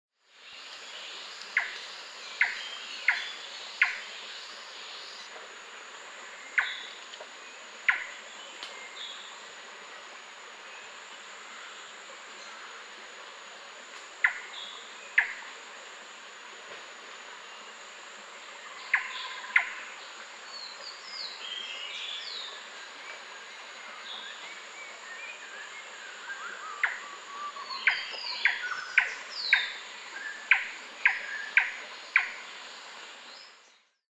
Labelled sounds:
Chestnut-bellied Malkoha (Phaenicophaeus sumatranus)
- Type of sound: call
- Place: Kawag Danum, Sabah, Borneo, Malaysia
- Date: 2017-02-15 09:00
- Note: ID certainty 60%. There was a Malkoha in the tree, but I didn't see it vocalize